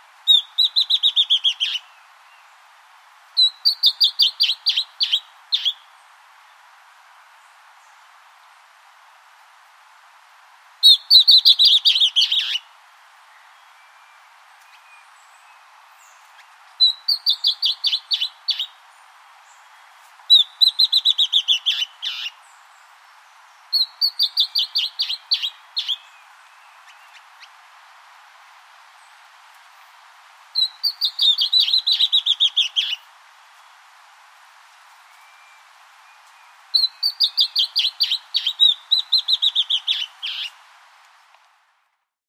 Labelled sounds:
Bertoni's Antbird (Drymophila rubricollis)
- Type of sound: song